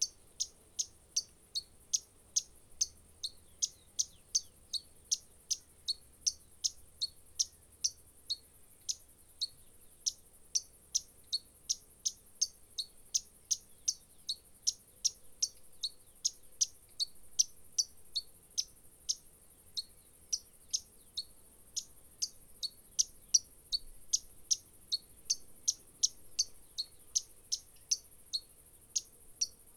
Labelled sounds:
White-vented Violetear (Colibri serrirostris)
- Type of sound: song